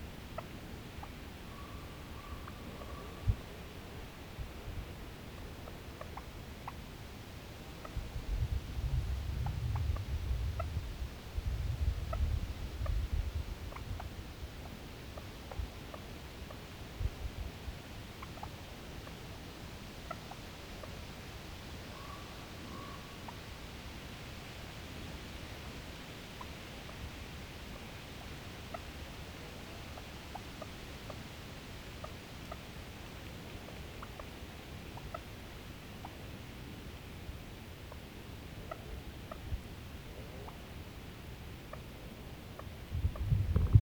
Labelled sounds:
Wild Turkey (Meleagris gallopavo)
- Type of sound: call